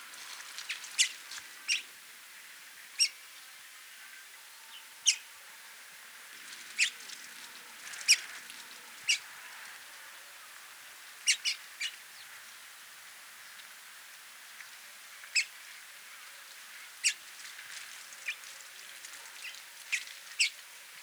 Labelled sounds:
Diuca Finch (Diuca diuca)
- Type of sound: call
- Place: Los Maitenes, Rio Colorado, San José de Maipo, Santiago, Chile
- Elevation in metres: 1000
- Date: 2022-07-16 16:40